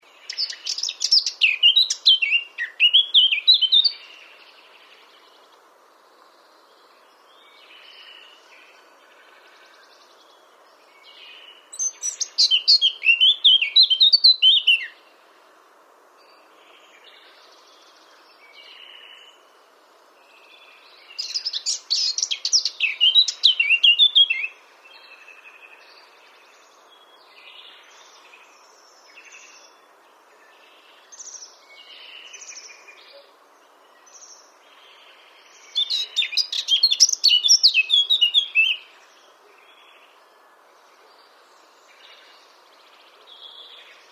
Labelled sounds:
Eurasian Blackcap (Sylvia atricapilla)
- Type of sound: song
- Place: Torrent del Castell, PN.Montserrat, Spain
- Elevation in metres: 440
- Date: 2014-06-07 09:09